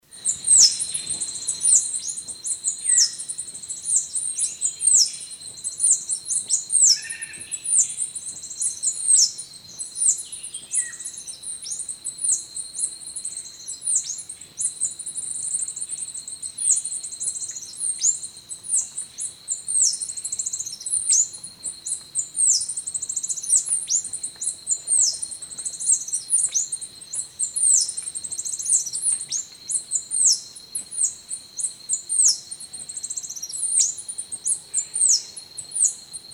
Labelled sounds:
Sierra Nevada Brushfinch (Arremon basilicus)
- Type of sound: song
- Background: Henicorhina (song), Clibanornis rufipectus (song)
- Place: Magdalena: San Lorenzo ridge, Sierra Nevada de Santa Marta, Colombia
- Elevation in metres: 1800
- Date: 2007-02-08 06:20
- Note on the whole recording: Humid forest. Krabbe (2008) cut 5 Tape reference: A 152-162